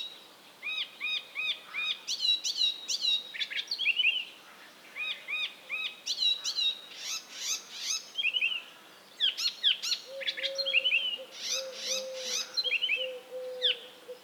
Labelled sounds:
Icterine Warbler (Hippolais icterina)
- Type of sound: song